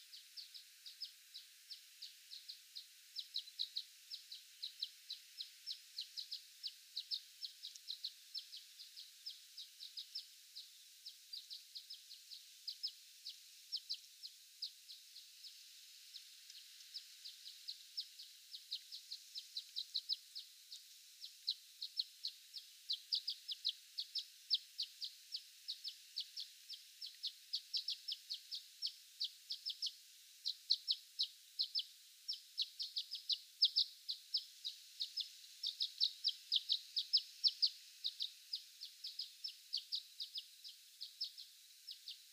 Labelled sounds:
Violet-green Swallow (Tachycineta thalassina)
- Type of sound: flight dawn song